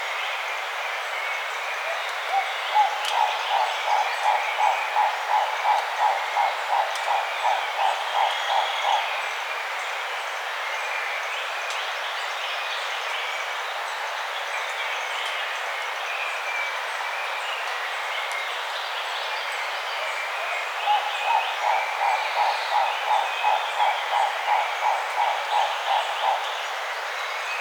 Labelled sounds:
Livingstone's Turaco (Tauraco livingstonii)
- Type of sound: song